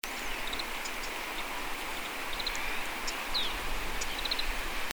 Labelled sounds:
Lapland Longspur (Calcarius lapponicus)
- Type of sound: flight call
- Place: Swan Lake, Victoria, Vancouver Island, BC, Canada
- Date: 2012-10-07 10:55